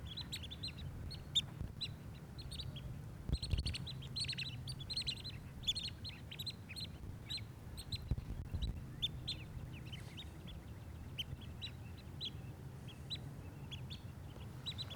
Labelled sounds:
Long-billed Dowitcher (Limnodromus scolopaceus)
- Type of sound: alarm call, call, flight call
- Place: Red River National Wildlife Refuge, Bayou Pierre Unit, Yates Tract, Red River Parish, United States
- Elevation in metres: 40
- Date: 2013-04-13 11:30
- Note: Moist soil unit # 3- Group of several close flybys + 1-2 sitting nearby calling- 80+ birds also sitting 75 yards to west. Shallow muddy artificial pool, cattails. Recording cut from longer version but not otherwise modified. Recorded with Sony PCM-D50